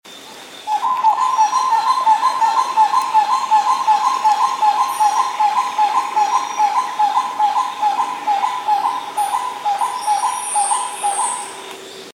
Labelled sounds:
Spot-winged Wood Quail (Odontophorus capueira)
- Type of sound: song
- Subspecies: plumbeicollis
- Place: Biological Reserve Guaribas, Mamanguape, Paraíba, Brazil
- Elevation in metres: 180
- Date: 2014-08-02 09:30